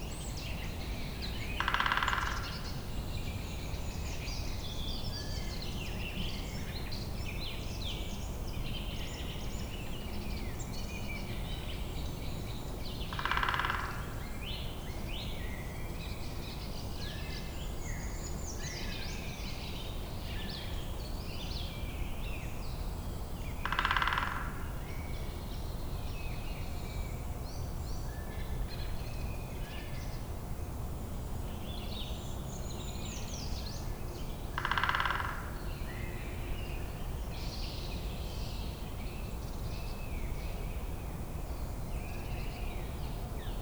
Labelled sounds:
Great Spotted Woodpecker (Dendrocopos major)